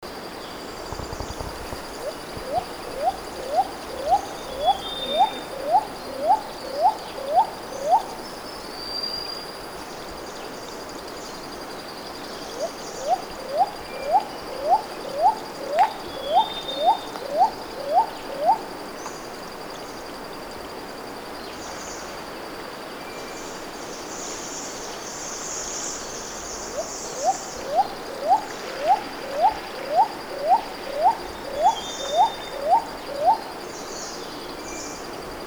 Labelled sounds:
Little Cuckoo-Dove (Macropygia ruficeps)
- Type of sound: song
- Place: Mount Kinabalu, Bukit Ular trail, Sabah, Borneo, Malaysia
- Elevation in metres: 1900
- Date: 2010-09-20